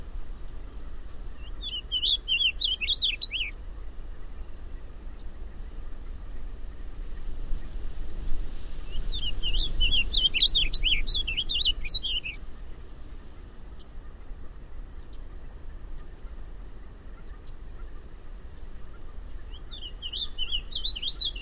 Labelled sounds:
Grey-crowned Yellowthroat (Geothlypis poliocephala)
- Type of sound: song
- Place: Minatitlan, refineria de SAnta Alejandrina, Veracruz, Mexico
- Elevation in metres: 40
- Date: 2016-04-06 18:30